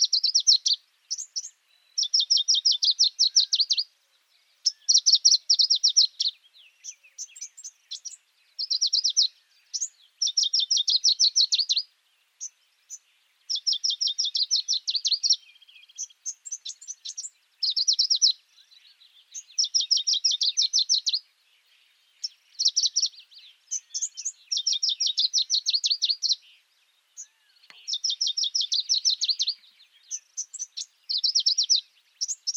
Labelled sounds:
Lucy's Warbler (Leiothlypis luciae)